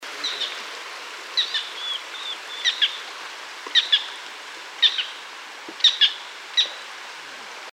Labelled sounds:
Eared Quetzal (Euptilotis neoxenus)
- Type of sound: call
- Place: Cerro Cinco Millas, near Madera, Chihuahua, Mexico
- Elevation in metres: 2300
- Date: 2013-08-10 07:58
- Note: in flight; RPB; 2nd recording of this